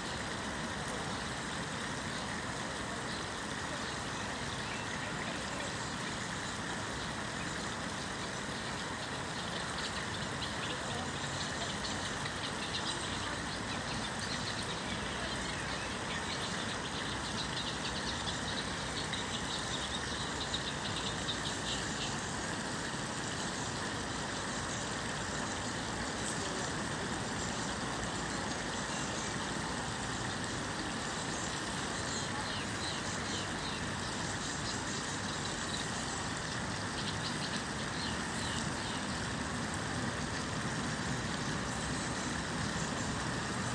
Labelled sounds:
Eurasian Reed Warbler (Acrocephalus scirpaceus)
- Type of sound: song